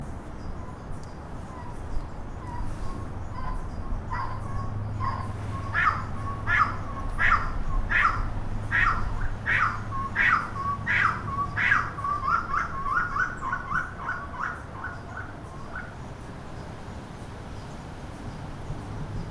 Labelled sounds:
Long-tailed Wood Partridge (Dendrortyx macroura)
- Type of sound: song
- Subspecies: griseipectus
- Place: La Cima, DF. Tlalpan (near Parres), Ciudad de México, Mexico
- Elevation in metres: 3100
- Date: 2022-01-21 12:07